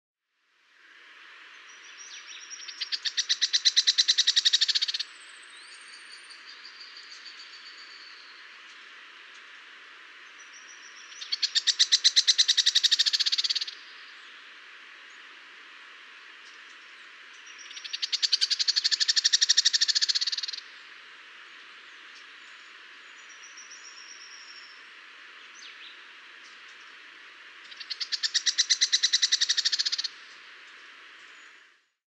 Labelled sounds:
Buff-browed Foliage-gleaner (Syndactyla rufosuperciliata)
- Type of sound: song
- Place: Potreros de Yala, Jujuy, Argentina
- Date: 2013-10-19 08:00